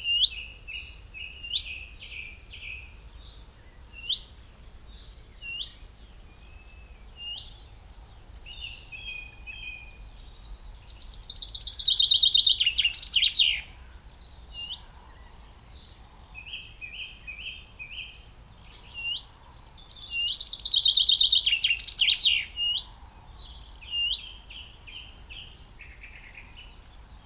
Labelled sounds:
Willow Warbler (Phylloscopus trochilus)